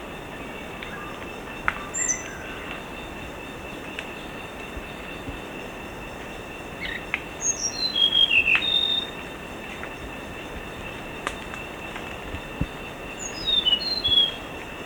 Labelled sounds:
Indochinese Blue Flycatcher (Cyornis sumatrensis)
- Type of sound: call, song
- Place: Cát Tiên National Park, Vietnam
- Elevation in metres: 130
- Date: 2000-04-19